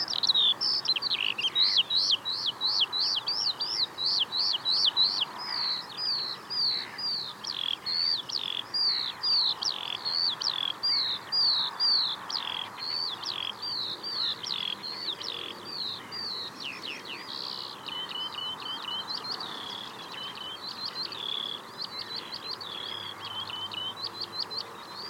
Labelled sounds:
Eurasian Skylark (Alauda arvensis)
- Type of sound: song